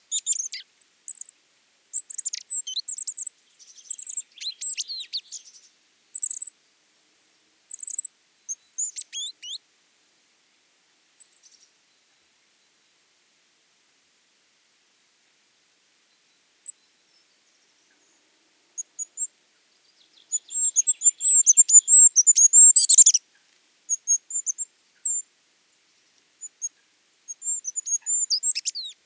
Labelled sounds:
Goldcrest (Regulus regulus)